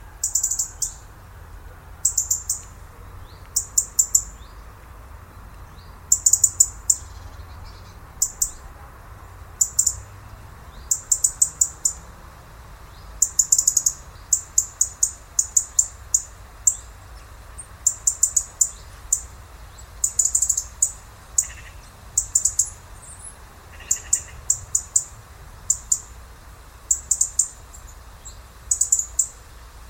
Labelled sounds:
European Robin (Erithacus rubecula)
- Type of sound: call
- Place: Dommeilplantsoen, near Genneper Parken, Eindhoven, Noord-Brabant, Netherlands
- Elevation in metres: 20
- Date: 2020-09-10 13:21